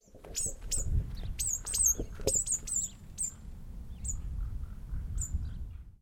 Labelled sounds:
Arabian Babbler (Argya squamiceps)
- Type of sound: alarm call
- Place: near Al Dhaid, UAE, United Arab Emirates
- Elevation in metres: 220
- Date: 2015-03-15 11:30
- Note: Alarm given on my sudden approach. Same birds as XC217431